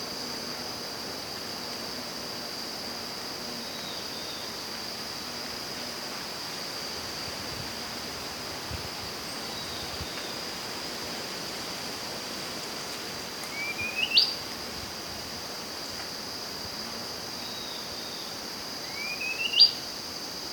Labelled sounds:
Peruvian Tyrannulet (Zimmerius viridiflavus)
- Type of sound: song